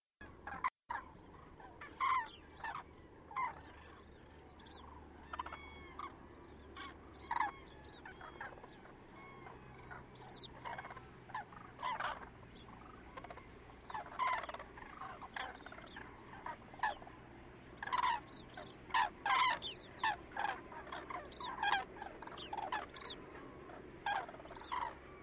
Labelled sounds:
Common Crane (Grus grus)
- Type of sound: flight call
- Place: NP Hortobagy, Hungary
- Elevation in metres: 85
- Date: 2008-10-26 07:33
- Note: Morning flight from roosting place to the feeding area